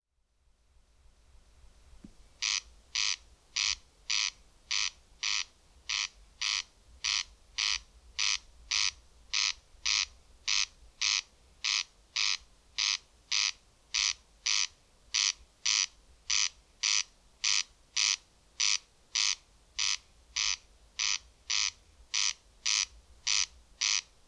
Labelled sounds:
Corn Crake (Crex crex)
- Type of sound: song
- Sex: male
- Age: adult
- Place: Skive, Skive Municipality, Central Denmark Region, Denmark
- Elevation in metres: 10
- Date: 2020-06-27 00:21
- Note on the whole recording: Minimal reduction of low frequency noise